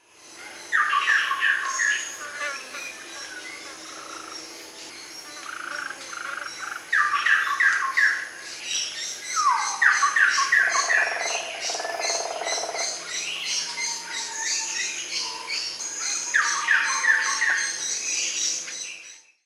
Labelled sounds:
Bold-striped Tit-Babbler (Mixornis bornensis)
- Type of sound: call, song
- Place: Lower Kinabatangan River, Sabah, Borneo, Malaysia
- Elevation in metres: 20
- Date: 2015-07-22 08:00
- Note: Gaps between calls shortened by editing